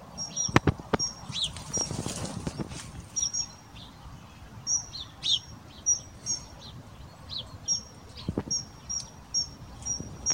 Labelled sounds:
Dunnock (Prunella modularis)